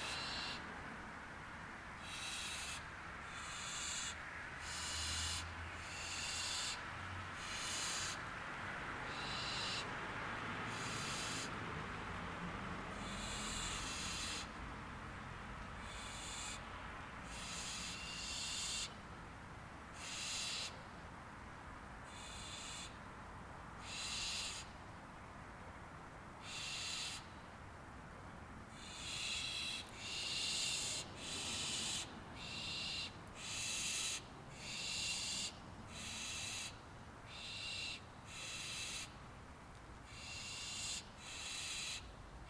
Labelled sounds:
Western Barn Owl (Tyto alba)